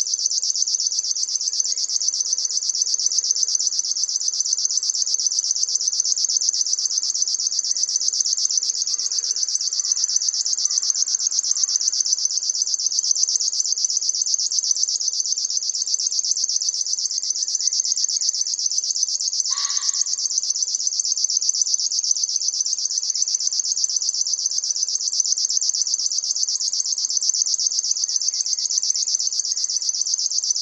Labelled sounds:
River Warbler (Locustella fluviatilis)
- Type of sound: song